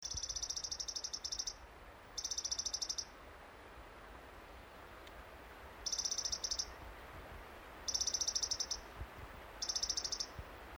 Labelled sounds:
Rufous-breasted Accentor (Prunella strophiata)
- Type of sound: call
- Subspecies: strophiata
- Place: Mengbi Pass, Maerkang-Balangshan highway, Sichuan, China
- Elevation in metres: 3650
- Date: 2010-05-06 11:00